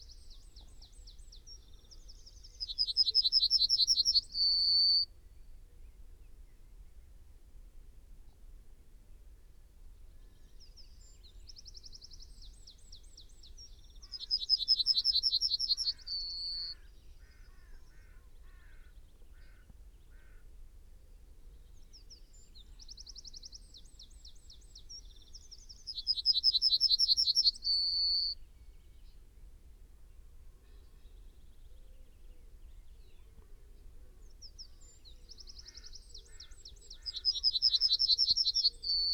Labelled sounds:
Yellowhammer (Emberiza citrinella)
- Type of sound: song
- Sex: male
- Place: Ryedale District (near West Lutton), North Yorkshire, England, United Kingdom
- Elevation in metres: 100
- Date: 2015-04-20 05:34